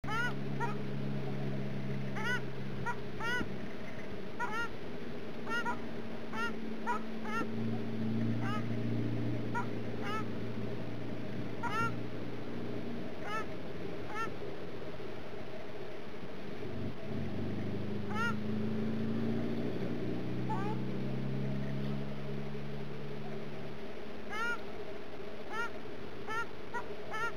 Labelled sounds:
Ruddy Shelduck (Tadorna ferruginea)
- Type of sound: flock
- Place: Olkhonskiy rayon, Irkutskaya oblast', Russian Federation
- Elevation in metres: 750
- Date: 2010-08-15 09:30